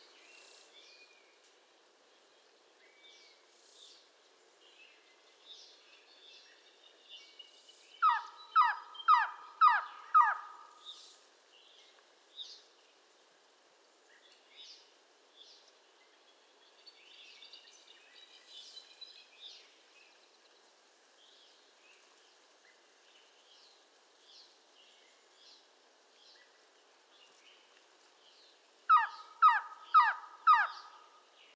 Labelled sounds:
Mountain Trogon (Trogon mexicanus)
- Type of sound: song